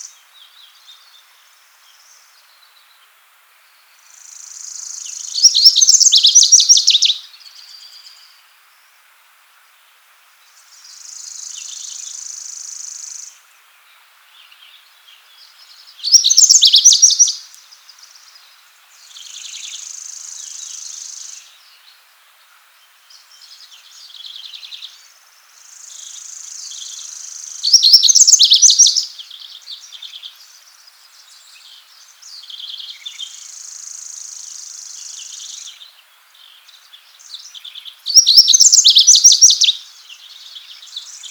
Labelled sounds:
Lazuli Bunting (Passerina amoena)
- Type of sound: song